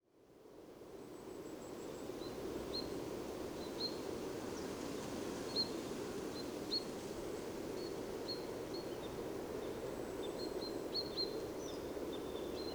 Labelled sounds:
Parrot Crossbill (Loxia pytyopsittacus)
- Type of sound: call, flight call
- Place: Hällögern; Västerbotten, Sweden
- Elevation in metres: 0
- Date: 2023-09-17 07:00